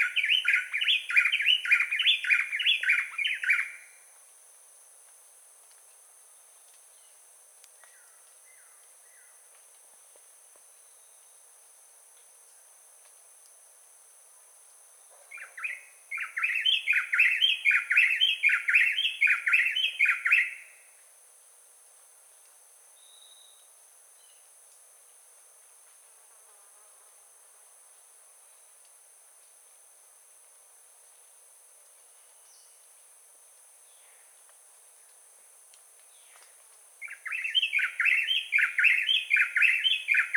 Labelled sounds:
Grey Wren (Cantorchilus griseus)
- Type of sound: song